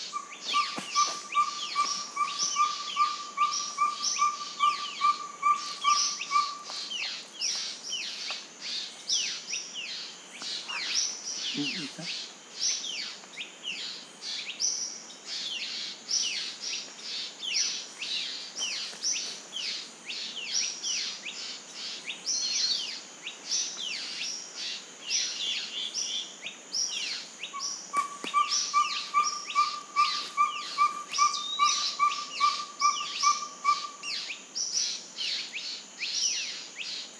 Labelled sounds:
Ferruginous Pygmy Owl (Glaucidium brasilianum)
- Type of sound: song